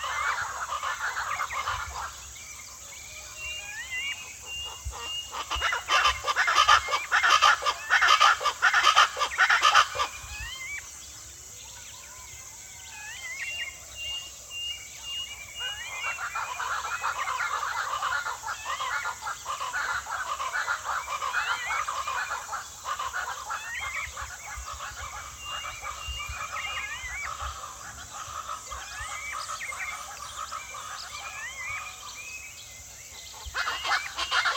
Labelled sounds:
Little Chachalaca (Ortalis motmot)